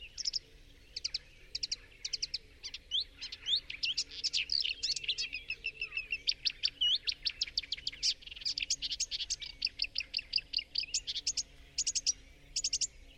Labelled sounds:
Marsh Warbler (Acrocephalus palustris)
- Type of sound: song